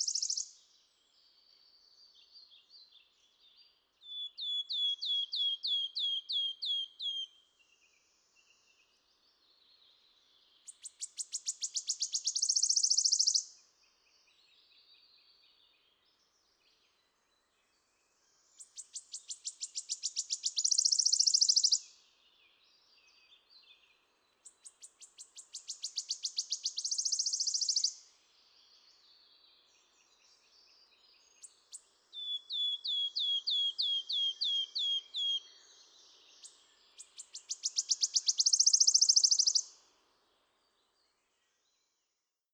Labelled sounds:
Wood Warbler (Phylloscopus sibilatrix)
- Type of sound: song